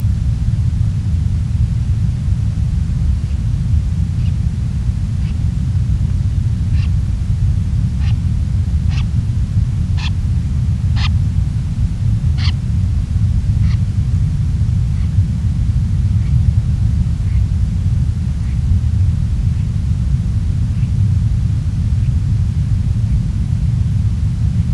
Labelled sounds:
Common Snipe (Gallinago gallinago)
- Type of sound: nocturnal flight call
- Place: Tory Island, County Donegal, County Donegal, Ireland
- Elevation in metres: 10
- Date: 2021-09-14 03:00